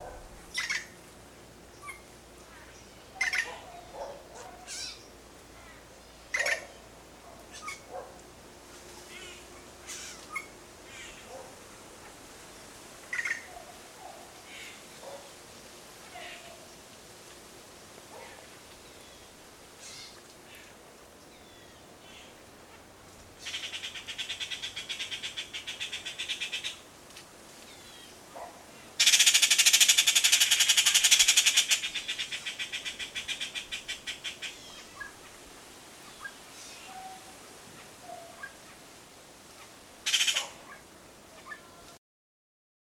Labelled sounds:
Yucatan Jay (Cyanocorax yucatanicus)
- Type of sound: call
- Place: Benito Juárez, Quintana Roo, Mexico
- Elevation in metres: 10
- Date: 2017-11-05 09:00
- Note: calls from individual then chattering from party of <12